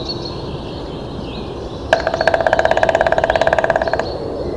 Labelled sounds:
Black Woodpecker (Dryocopus martius)
- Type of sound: drumming
- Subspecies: martius
- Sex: male
- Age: adult
- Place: Baarn, Baarn, Utrecht, Netherlands
- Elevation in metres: 0
- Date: 2021-04-23 08:20